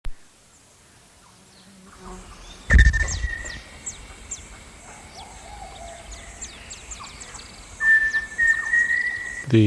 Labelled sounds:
Pale-rumped Swift (Chaetura egregia)
- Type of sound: call
- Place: Cocha Cashu, Madre de Dios, Peru
- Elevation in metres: 250
- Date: 2003-09-04